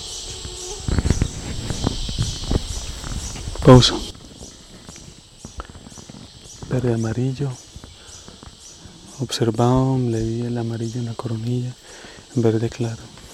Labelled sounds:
Long-billed Hermit (Phaethornis longirostris)
- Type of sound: song